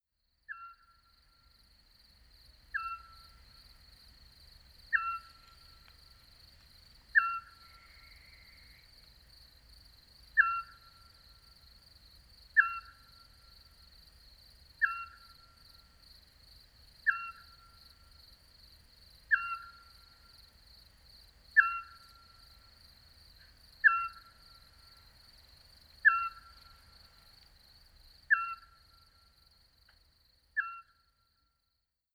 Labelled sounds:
Eurasian Scops Owl (Otus scops)
- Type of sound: song
- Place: Endingen am Kaiserstuhl, Freiburg, Baden-Württemberg, Germany
- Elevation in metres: 180
- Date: 2020-05-23 23:34